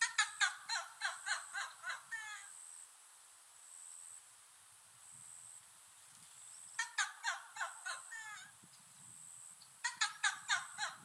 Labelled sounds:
Red-throated Caracara (Ibycter americanus)
- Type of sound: song